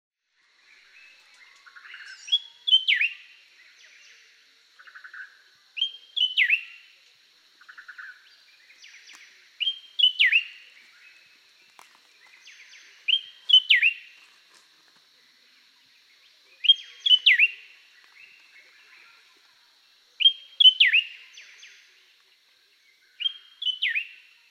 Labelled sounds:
Kretschmer's Longbill (Macrosphenus kretschmeri)
- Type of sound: song
- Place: East Usambara forest and tea plantation area, Tanga, Tanzania
- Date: 2019-11-04 07:30